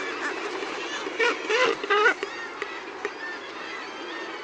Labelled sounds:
European Shag (Gulosus aristotelis)
- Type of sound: Calls at nest
- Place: Hornoya, Norway
- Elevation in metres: 15
- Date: 2012-06-25 20:00
- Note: Seabird colony Similar to recording XC399822